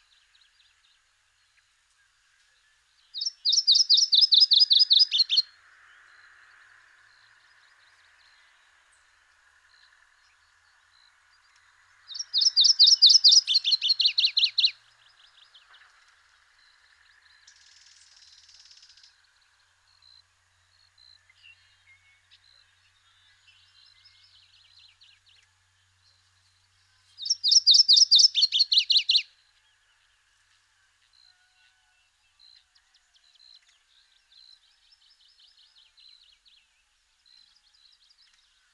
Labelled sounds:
Black-polled Yellowthroat (Geothlypis speciosa)
- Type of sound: song